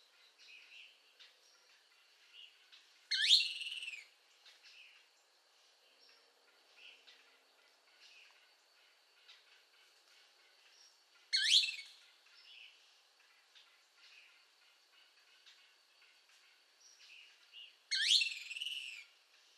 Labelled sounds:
Thick-billed Kingbird (Tyrannus crassirostris)
- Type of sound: call